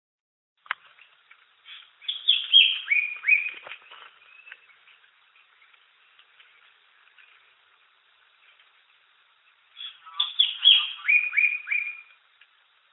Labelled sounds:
Ashy Drongo (Dicrurus leucophaeus)
- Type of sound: song
- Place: Sancordem VP (near Surla), North Goa, Goa, India
- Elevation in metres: 60
- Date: 2014-11-09 15:30